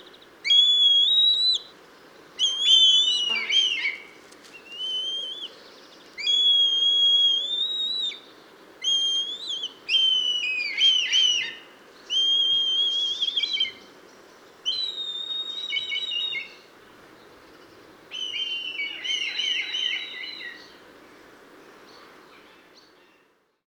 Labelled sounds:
Red Kite (Milvus milvus)
- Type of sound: begging call